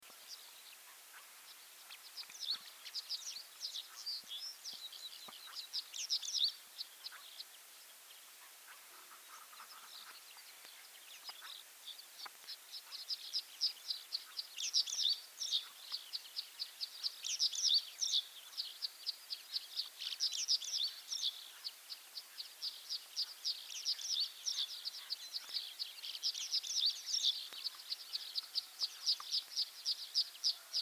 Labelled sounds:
Blyth's Pipit (Anthus godlewskii)
- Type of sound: song
- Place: Barig, rocky slopes, Nariinteel, Övörkhangai, Mongolia
- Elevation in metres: 2700
- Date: 2017-05-31 16:47